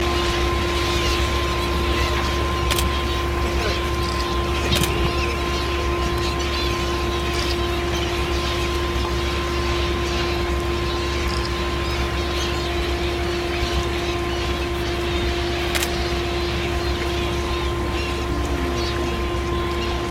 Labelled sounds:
Galapagos Shearwater (Puffinus subalaris)
- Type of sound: call
- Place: Champion Islet off Floreana, Galapagos, Ecuador
- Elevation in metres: 0
- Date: 2012-11-16 16:00
- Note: Calls from a feeding flock of over 1000 individuals. Lots of noise from the boat. The flock was about 1 km from Floreana island